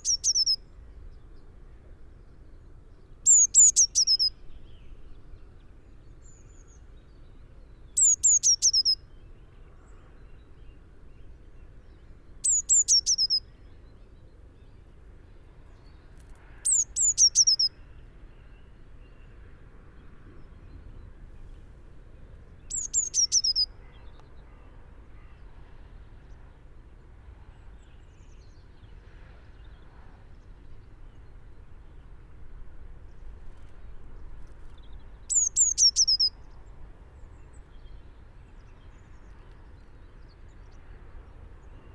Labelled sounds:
Eurasian Blue Tit (Cyanistes caeruleus)
- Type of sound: call